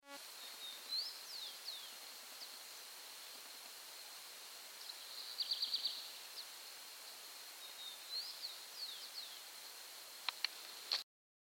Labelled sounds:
Rufous-collared Sparrow (Zonotrichia capensis)
- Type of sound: song
- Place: Belo Oriente, Minas Gerais, Brazil
- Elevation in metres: 260
- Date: 2014-04-07 09:00